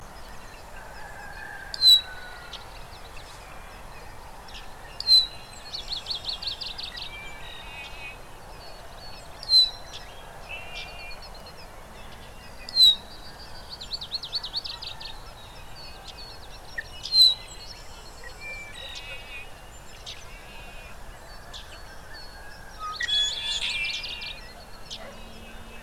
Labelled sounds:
Red-winged Blackbird (Agelaius phoeniceus)